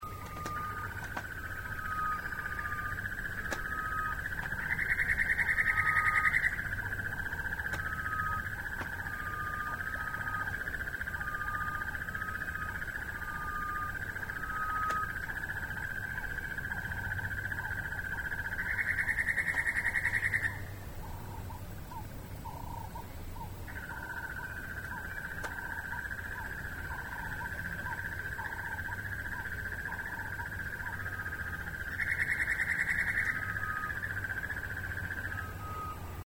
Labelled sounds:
Crested Barbet (Trachyphonus vaillantii)
- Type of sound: duet, song
- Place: Hoedspruit, South Africa
- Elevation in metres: 523
- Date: 2009-09-20 06:00